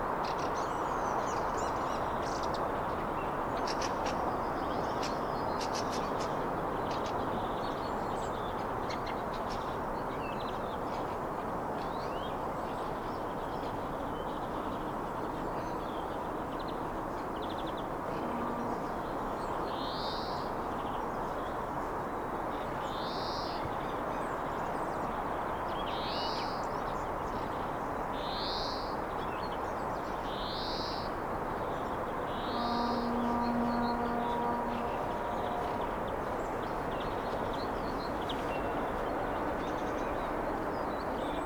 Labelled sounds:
European Greenfinch (Chloris chloris)
- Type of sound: call